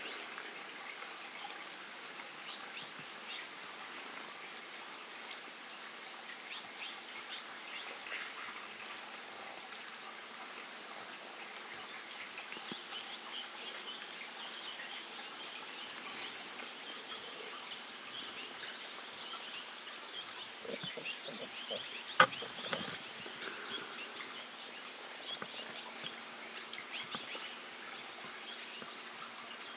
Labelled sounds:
Brown Creeper (Certhia americana)
- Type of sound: call, song
- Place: East Side Mesa El Campanero, Yecora, Sonora, Mexico
- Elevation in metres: 1800
- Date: 2014-12-19 09:15